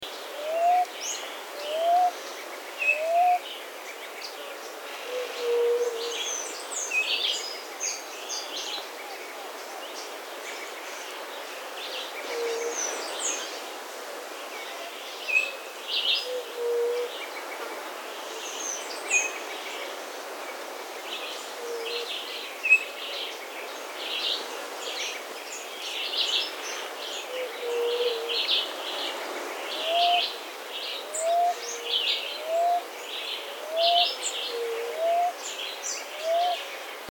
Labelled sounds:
Common Ground Dove (Columbina passerina)
- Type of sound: song
- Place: Reserva Montecano, Falcon, Venezuela
- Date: 2006-12-18 07:30